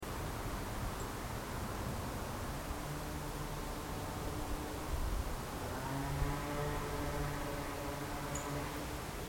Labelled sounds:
Song Thrush (Turdus philomelos)
- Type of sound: nocturnal flight call
- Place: Leno, Provincia di Brescia, Lombardia, Italy
- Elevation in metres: 70
- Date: 2021-09-18 23:30